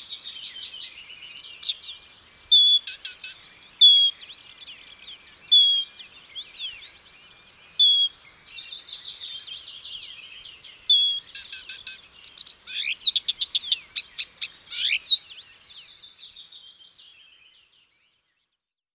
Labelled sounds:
Blyth's Reed Warbler (Acrocephalus dumetorum)
- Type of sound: song